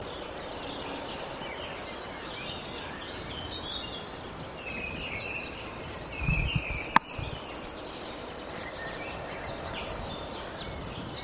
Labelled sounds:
Hawfinch (Coccothraustes coccothraustes)
- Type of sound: call
- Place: Winterswijk, Winterswijk, Gelderland, Netherlands
- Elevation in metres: 40
- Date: 2017-04-15 07:00